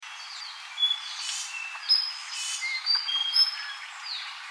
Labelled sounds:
Dark-backed Weaver (Ploceus bicolor)
- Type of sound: song
- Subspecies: mentalis
- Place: Rondo Retreat (Lower garden), Kakamega Forest, Kenya
- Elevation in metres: 1600
- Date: 2016-11-15 14:30